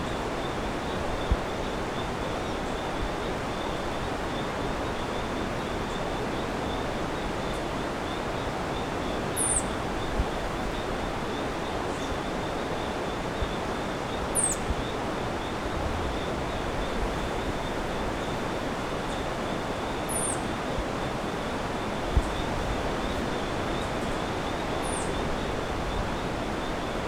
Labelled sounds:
Golden Tanager (Tangara arthus)